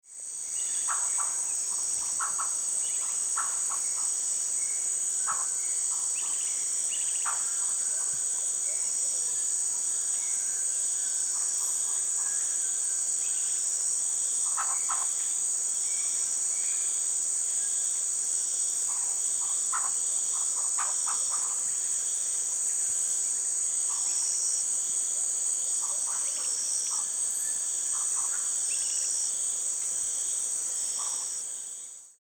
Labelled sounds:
Band-tailed Antshrike (Thamnophilus melanothorax)
- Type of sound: call
- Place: Régina, grande Montagne tortue Bélizon, French Guiana
- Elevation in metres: 250
- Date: 2010-09-22